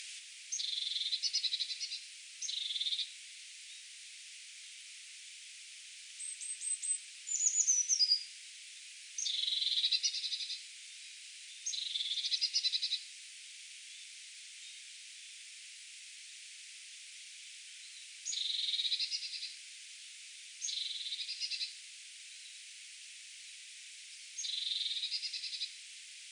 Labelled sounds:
Eurasian Blue Tit (Cyanistes caeruleus)
- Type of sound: alarm call
- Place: Siebentischwald, Augsburg, Bavarian Swabia, Bavaria(katta 1), Germany
- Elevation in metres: 500
- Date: 2016-02-14 10:00